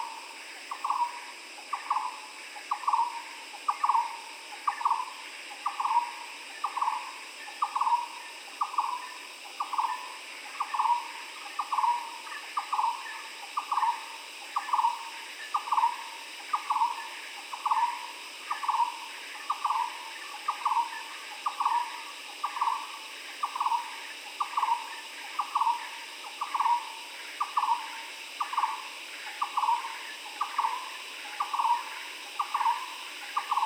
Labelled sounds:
Black-browed Barbet (Psilopogon oorti)
- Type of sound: song